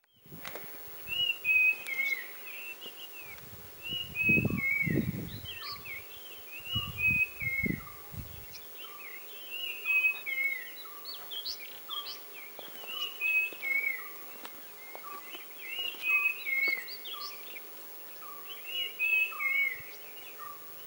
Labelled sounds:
Puff-throated Babbler (Pellorneum ruficeps)
- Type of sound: song
- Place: Matheran, Raigad, Maharashtra, India
- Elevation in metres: 750
- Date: 2014-05-14 12:00